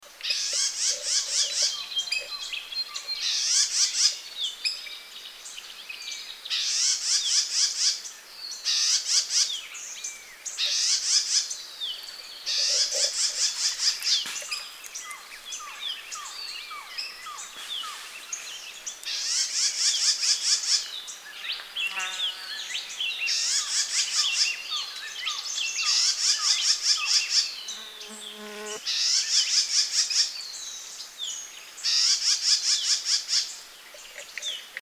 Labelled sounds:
House Wren (Troglodytes aedon)
- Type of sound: alarm call
- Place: NE slope Volcan de Fuego, Jalisco, Mexico
- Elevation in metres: 1900
- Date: 2015-04-06 11:49